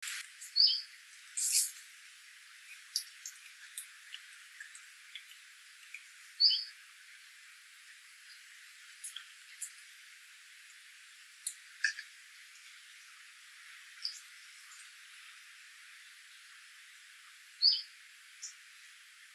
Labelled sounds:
Common Chiffchaff (Phylloscopus collybita)
- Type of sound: call
- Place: Augsburg, Siebentischwald, east of past Behringer Hof, Germany
- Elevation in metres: 500
- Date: 2017-08-15 17:30